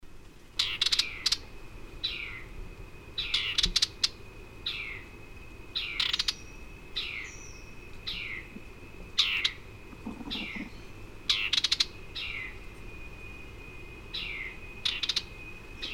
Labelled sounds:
Moustached Wren (Pheugopedius genibarbis)
- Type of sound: call
- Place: Lençois, Bahia. Road to Remanso, Brazil
- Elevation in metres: 480
- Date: 2001-11-20 09:18
- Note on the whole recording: humid forest edge - in dry branches beside road - same bird as recorded in XC82414 with a second bird